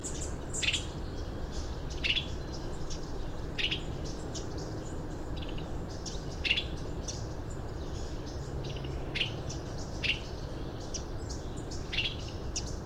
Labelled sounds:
Western Tanager (Piranga ludoviciana)
- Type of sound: call
- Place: Mx, Distrito Federal, Lomas de Bezares, Calle Colina, Mexico
- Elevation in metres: 2400
- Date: 2015-11-16 06:30
- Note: wildtronics not seen compare with XC call of WETA y SUTA. 99% sure WETA